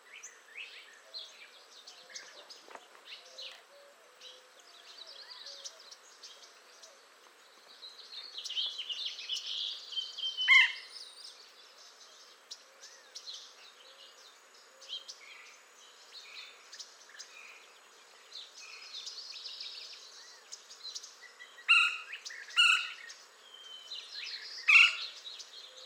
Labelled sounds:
Gila Woodpecker (Melanerpes uropygialis)
- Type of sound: call